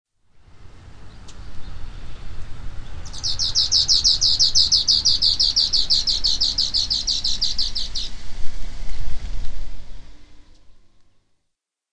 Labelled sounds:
Verdin (Auriparus flaviceps)
- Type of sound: alarm call
- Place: Seneca St, Tucson, Pima County, Arizona, United States
- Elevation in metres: 750
- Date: 2020-04-09 14:55
- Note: Filtering applied to mitigate urban soundscape. Recorded on iPhone 8 with Movo MA-200